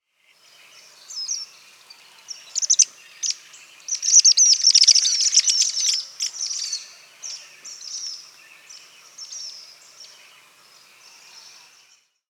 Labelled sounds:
Varied Sittella (Daphoenositta chrysoptera)
- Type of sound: call
- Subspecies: pileata
- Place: Congelin Dam, Dryandra Woodland, Western Australia, Australia
- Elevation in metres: 280
- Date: 2017-07-25 08:30